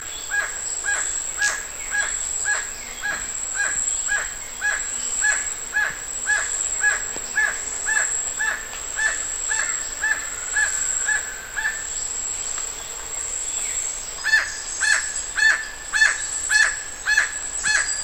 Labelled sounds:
Crimson-rumped Toucanet (Aulacorhynchus haematopygus)
- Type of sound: song
- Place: Rio Palenque, Los Ríos, Ecuador
- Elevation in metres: 150
- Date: 1993-12-20
- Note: ID certainty 100%. (Archiv. tape 23 side A track 2 seq. A)